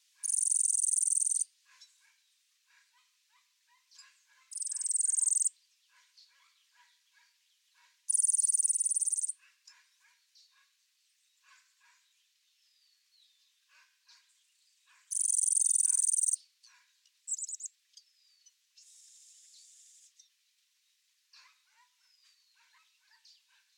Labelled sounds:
Yellow-faced Grassquit (Tiaris olivaceus)
- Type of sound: song